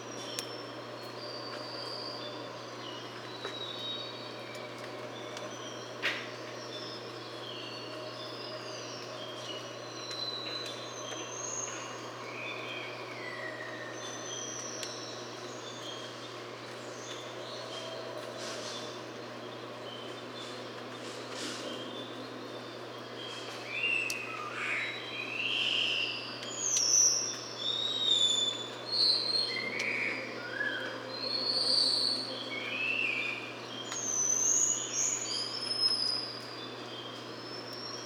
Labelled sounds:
Taiwan Whistling Thrush (Myophonus insularis)
- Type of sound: song